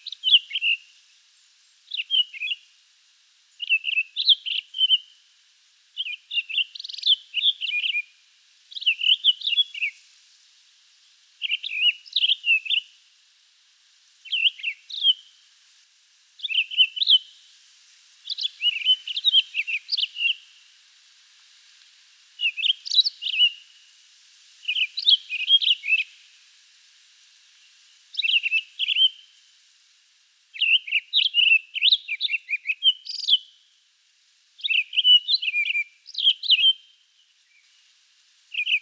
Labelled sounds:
Townsend's Solitaire (Myadestes townsendi)
- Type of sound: song